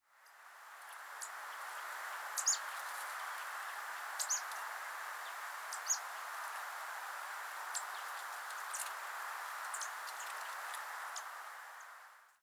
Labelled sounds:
Grassland Yellow Finch (Sicalis luteola)
- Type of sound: call
- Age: adult
- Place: Tranque La Cadellada, Batuco, Región Metropolitana, Chile
- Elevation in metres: 480
- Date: 2023-06-12 08:00
- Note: ZO050001 - Chirihue Calls 3.wav